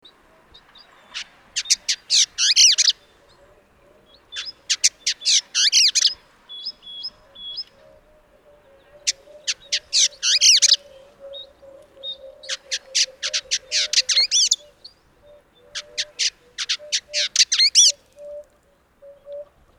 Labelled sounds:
Village Indigobird (Vidua chalybeata)
- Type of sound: song
- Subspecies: ultramarina
- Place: Sof Omar, Ethiopia
- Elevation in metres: 1200
- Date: 2015-01-01 11:00